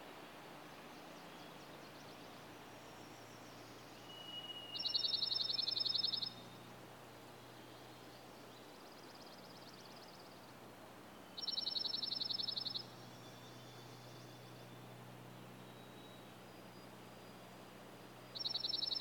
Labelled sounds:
Dark-eyed Junco (Junco hyemalis)
- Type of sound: song